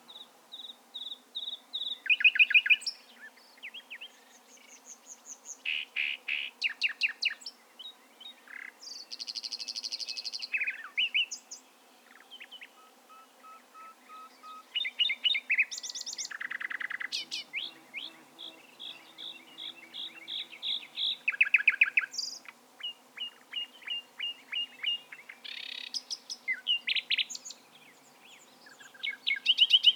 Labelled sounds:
Common Nightingale (Luscinia megarhynchos)
- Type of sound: song